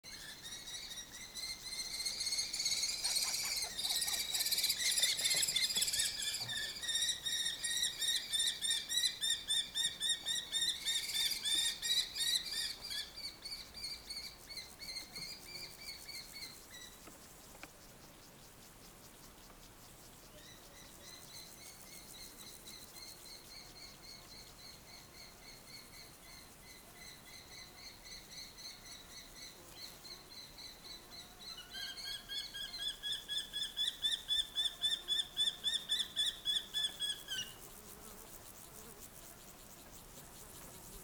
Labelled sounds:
Common Kestrel (Falco tinnunculus)
- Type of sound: begging call
- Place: Khonuu, Momskiy Natsional'nyy Ulus, Respublika Sakha (Yakutiya), Russian Federation
- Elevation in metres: 190
- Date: 2021-07-24 10:30